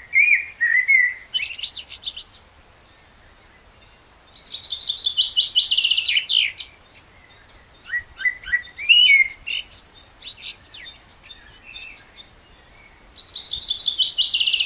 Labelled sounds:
Common Blackbird (Turdus merula)
- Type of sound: song